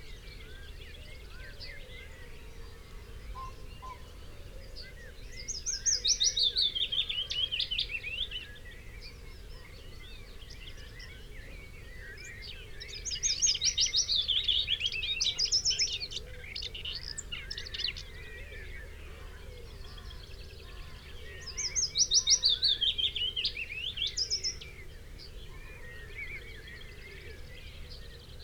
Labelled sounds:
Willow Warbler (Phylloscopus trochilus)
- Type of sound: song